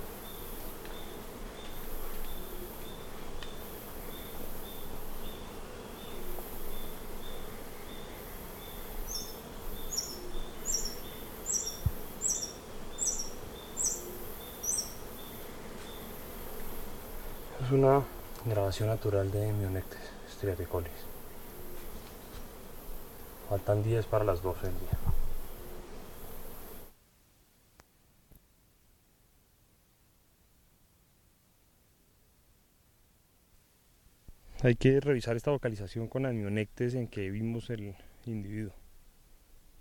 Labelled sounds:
Streak-necked Flycatcher (Mionectes striaticollis)